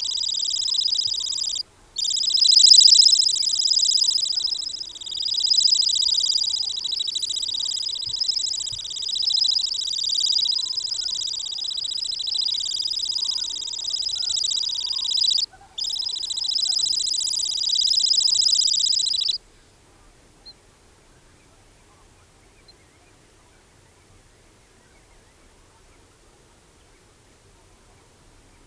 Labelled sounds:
Temminck's Stint (Calidris temminckii)
- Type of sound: song